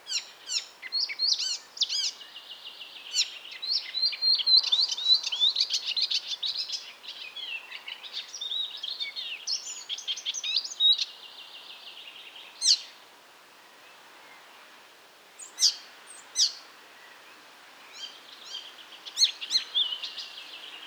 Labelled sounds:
Icterine Warbler (Hippolais icterina)
- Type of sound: song